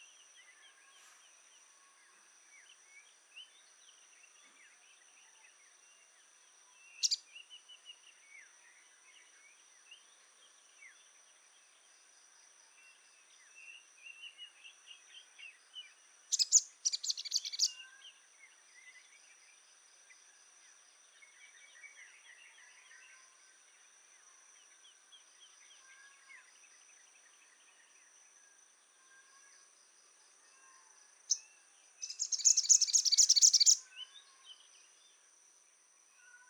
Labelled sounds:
Olive-backed Sunbird (Cinnyris jugularis)
- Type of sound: song